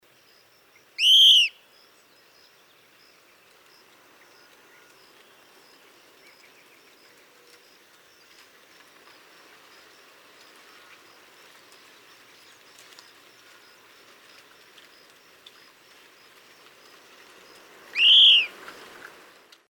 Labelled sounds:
Yellow-bellied Elaenia (Elaenia flavogaster)
- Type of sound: Call
- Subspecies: flavogaster
- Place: Serra dos Carajás. Road to Salobo, Brazil
- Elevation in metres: 660
- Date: 2005-10-23 09:30
- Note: In small tree in cerrado-like vegetation in 'canga' (iron ore outcrop in terra firme forest)